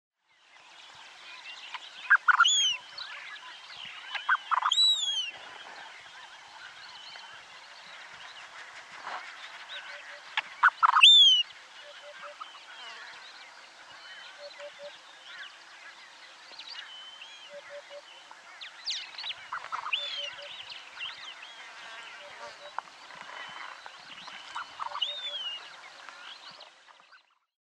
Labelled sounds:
Black-faced Sandgrouse (Pterocles decoratus)
- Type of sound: song
- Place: South of Yabello, Ethiopia
- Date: 2015-12-15 9:00